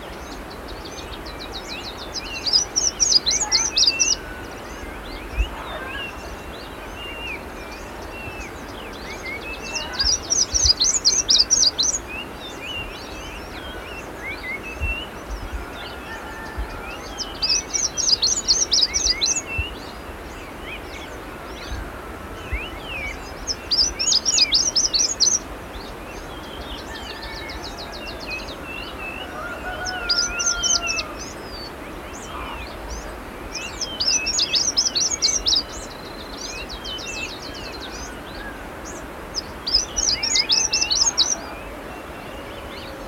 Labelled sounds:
Slate-throated Whitestart (Myioborus miniatus)
- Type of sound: song